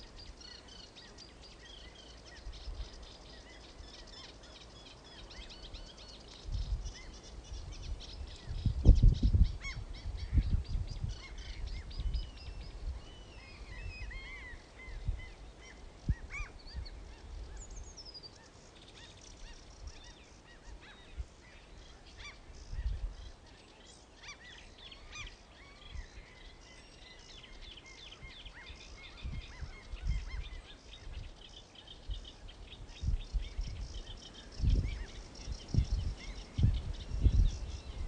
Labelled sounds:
Eurasian Reed Warbler (Acrocephalus scirpaceus)
- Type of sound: song